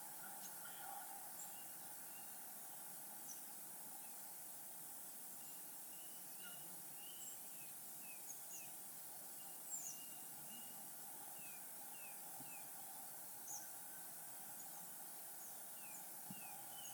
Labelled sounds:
Hawfinch (Coccothraustes coccothraustes)
- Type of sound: call